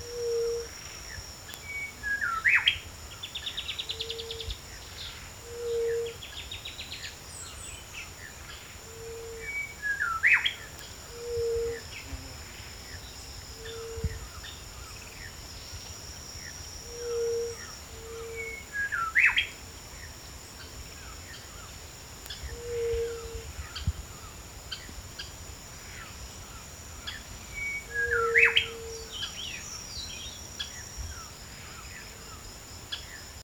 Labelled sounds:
Whiskered Wren (Pheugopedius mystacalis)
- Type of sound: song